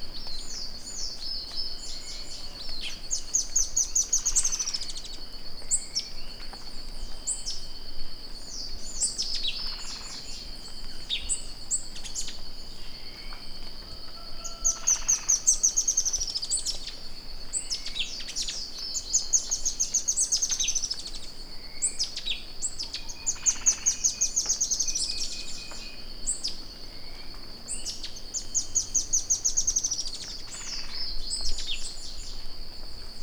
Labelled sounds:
Red-faced Spinetail (Cranioleuca erythrops)
- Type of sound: song
- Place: Vía a las Cascadas, Mindo, Pichincha, Ecuador
- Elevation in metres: 1300
- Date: 2023-11-18 06:08